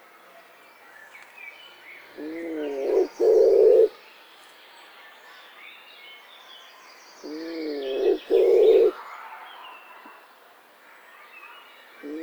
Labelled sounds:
Common Wood Pigeon (Columba palumbus)
- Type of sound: call